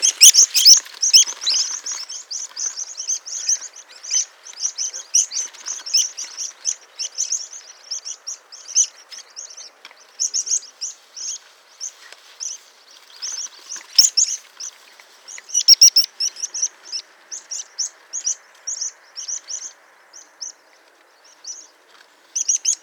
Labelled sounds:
Water Pipit (Anthus spinoletta)
- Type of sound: call, flight call
- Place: Gif-sur-Yvette, Essonne, Île-de-France, France
- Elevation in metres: 70
- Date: 2017-11-18 08:00